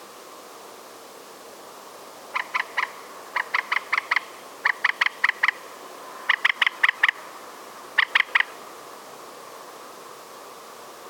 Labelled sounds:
Common Moorhen (Gallinula chloropus)
- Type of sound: nocturnal flight call
- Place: Premià de Mar, Spain
- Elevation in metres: 0
- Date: 2022-05-04 02:00